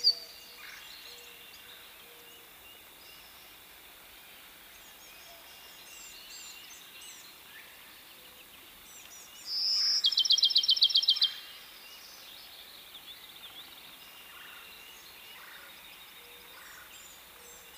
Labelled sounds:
Bachman's Sparrow (Peucaea aestivalis)
- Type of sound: song